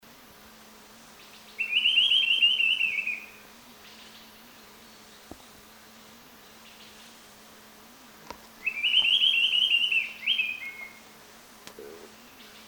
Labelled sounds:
Bright-rumped Attila (Attila spadiceus)
- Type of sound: call, song
- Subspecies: flammulatus
- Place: Rio Bravo Research Area, Orange Walk Dist., Belize
- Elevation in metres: 100
- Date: 1994-02-27
- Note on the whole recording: Two vocalization types